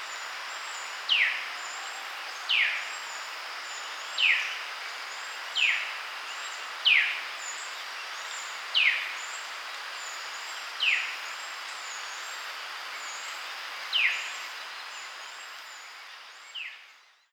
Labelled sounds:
Sulawesi Drongo (Dicrurus montanus)
- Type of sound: call